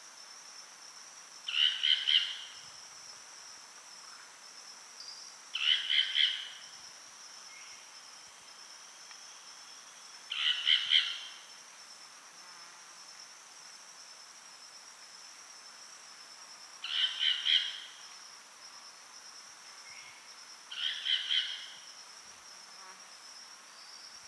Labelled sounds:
Pernambuco Foliage-gleaner (Automolus lammi)
- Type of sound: song